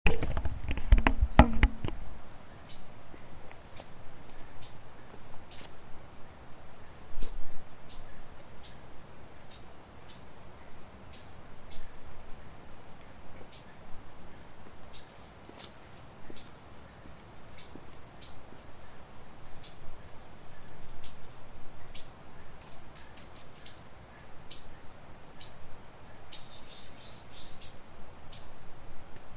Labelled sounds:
Northern Waterthrush (Parkesia noveboracensis)
- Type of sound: call
- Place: The Lodge at Pico Bonito, Honduras
- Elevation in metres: 360
- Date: 2014-10-15 07:00